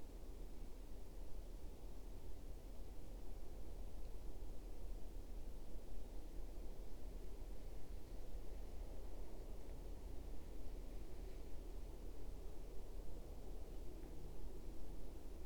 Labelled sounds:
Great Grey Owl (Strix nebulosa)
- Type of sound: song